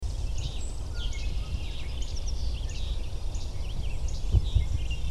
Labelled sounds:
Least Flycatcher (Empidonax minimus)
- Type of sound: call
- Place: Wood Buffalo (near Fort McMurray), Division No. 16, Alberta, Canada
- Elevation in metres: 260
- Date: 2013-06-02 06:00
- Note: with common nighthawk